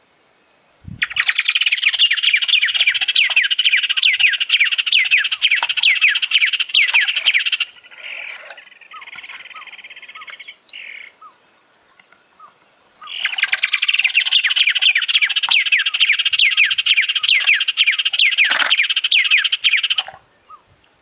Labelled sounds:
White-rumped Tanager (Cypsnagra hirundinacea)
- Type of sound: song
- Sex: female, male
- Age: adult
- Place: Santa Rita do Novo Destino, Goiás, Chácara Jayrson, Brazil
- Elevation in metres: 500
- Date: 2020-06-25 9:50